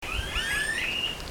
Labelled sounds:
Smooth-billed Ani (Crotophaga ani)
- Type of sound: song
- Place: Guanaja, Roland´s Garden Guesthouse, Honduras
- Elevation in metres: 70
- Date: 2016-11-22 10:00